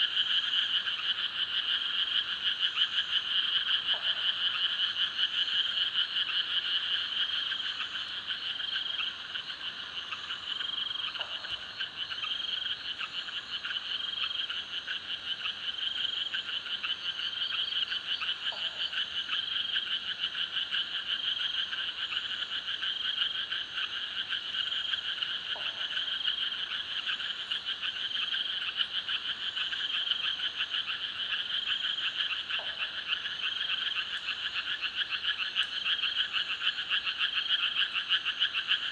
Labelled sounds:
Broad-palmed Frog (Litoria latopalmata)
- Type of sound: advertisement call